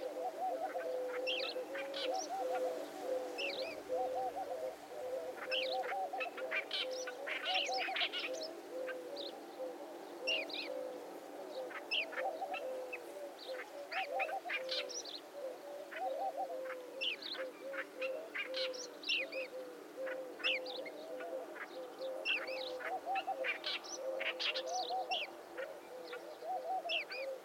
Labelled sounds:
Basra Reed Warbler (Acrocephalus griseldis)
- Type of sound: song